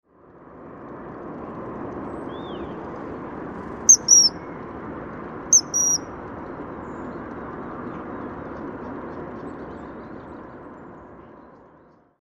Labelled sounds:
Common Kingfisher (Alcedo atthis)
- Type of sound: call
- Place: Silbersee, Bobenheim Roxheim, Germany
- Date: 2012-03-07 07:31
- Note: calls of one of two birds patrolling along a lakeshore (potential breeding habitat). Bird seen. Sex undetermined. Recording equipment: Telinga Pro 7 Stereo Dat Mic, Sound Devices 702